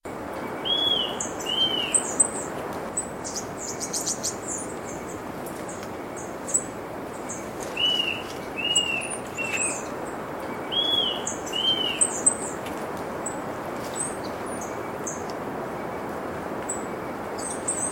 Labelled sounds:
Spectacled Tyrannulet (Zimmerius improbus)
- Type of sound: song
- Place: La Mucuy, Merida, Venezuela
- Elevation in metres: 2000
- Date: 2006-02-15 00:00